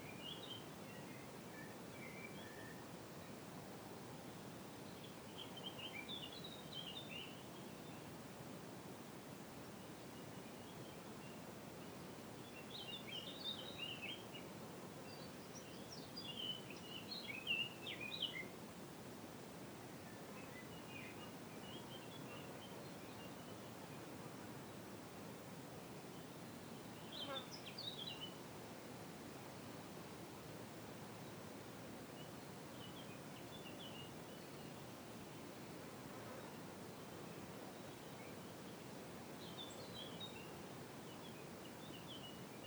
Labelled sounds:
Eurasian Blackcap (Sylvia atricapilla)